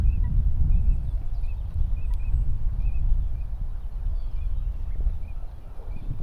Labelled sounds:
Eurasian Teal (Anas crecca)
- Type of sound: flight call
- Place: Gmina Dobre Miasto (near Knopin), olsztyński, Warmińsko-Mazurskie, Poland
- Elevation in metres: 90
- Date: 2021-04-10 10:00